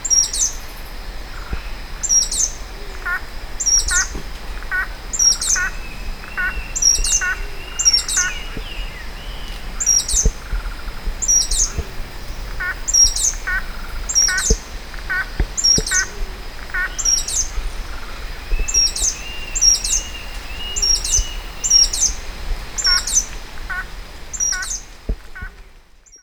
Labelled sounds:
Rio de Janeiro Antbird (Cercomacra brasiliana)
- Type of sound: song